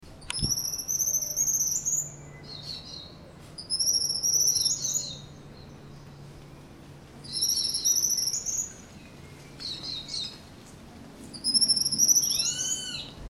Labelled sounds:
Tropical Kingbird (Tyrannus melancholicus)
- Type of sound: dawn song
- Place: São Paulo, São Paulo, São Paulo, Brazil
- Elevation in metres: 800
- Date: 2021-11-05 08:30